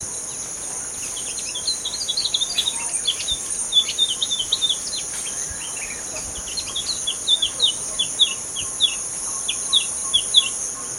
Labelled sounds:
Scarlet-chested Sunbird (Chalcomitra senegalensis)
- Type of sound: song
- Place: Buhoma, Bwindi Impenetrable Forest, Uganda
- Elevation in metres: 1500
- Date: 2013-02-20 00:00